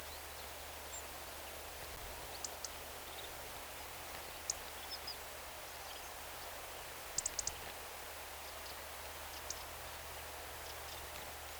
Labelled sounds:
Snow Bunting (Plectrophenax nivalis)
- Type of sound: flight call
- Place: Armorique Natural Regional Park (near Ouessant), Finistère, Bretagne, France
- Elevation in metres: 30
- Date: 2021-11-11 08:00